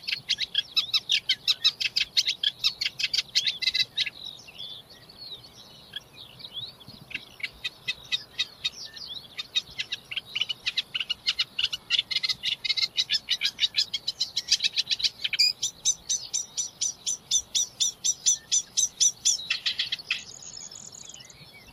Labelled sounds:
Eurasian Reed Warbler (Acrocephalus scirpaceus)
- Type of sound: song